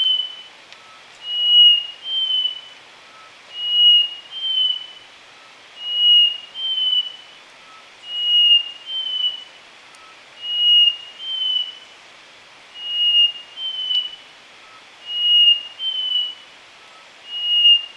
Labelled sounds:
Chestnut-breasted Wren (Cyphorhinus thoracicus)
- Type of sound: song